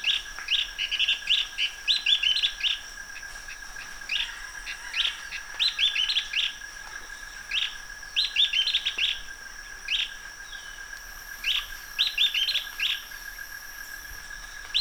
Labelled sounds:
Sooty-headed Tyrannulet (Phyllomyias griseiceps)
- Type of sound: song